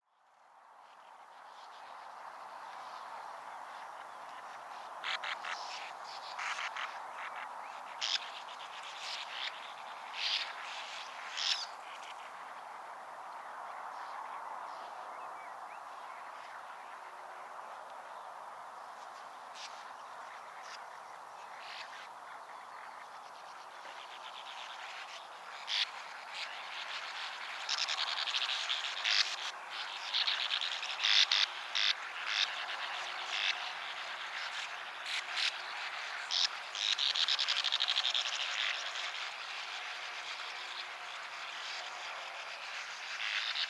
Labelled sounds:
Sand Martin (Riparia riparia)
- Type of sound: call, flight call, song
- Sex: female, male
- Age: adult
- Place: Nyköping Municipality, Södermanland County, Sweden
- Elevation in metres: 40
- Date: 2022-06-06
- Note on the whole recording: Amanecer en una colonia de cría ubicada en una cantera en uso